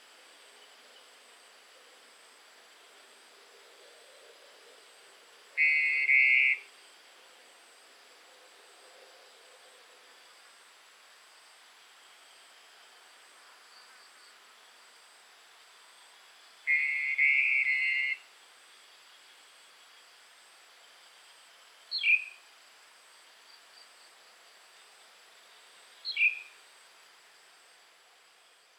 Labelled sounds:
Black-collared Starling (Gracupica nigricollis)